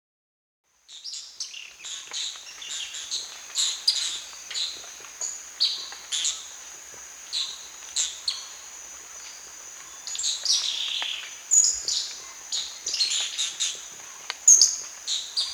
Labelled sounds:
Golden-headed Manakin (Ceratopipra erythrocephala)
- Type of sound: lekking
- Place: Sabalillo, Loreto, Peru
- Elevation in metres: 100